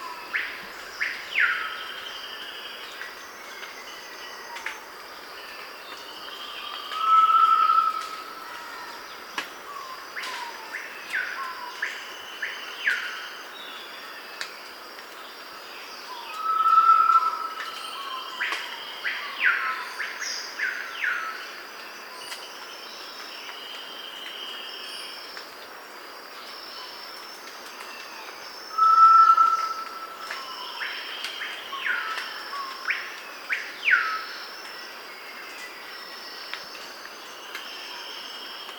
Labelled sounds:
Grey Tinamou (Tinamus tao)
- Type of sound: song